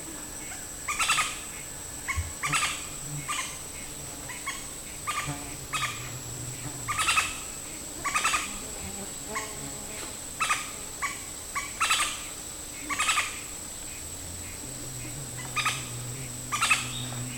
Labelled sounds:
Crimson-crested Woodpecker (Campephilus melanoleucos)